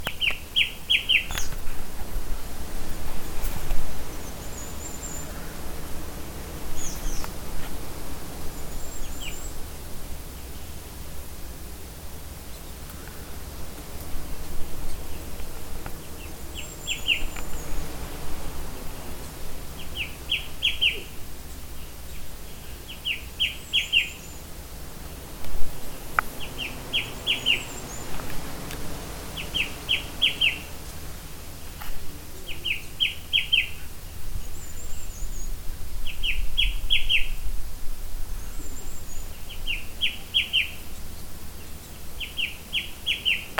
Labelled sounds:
Blyth's Shrike-babbler (Pteruthius aeralatus)
- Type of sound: song
- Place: Mt Kinabalu Trail to Laban Rata Sabah, Malaysia
- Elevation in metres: 1900
- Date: 2019-05-06 08:30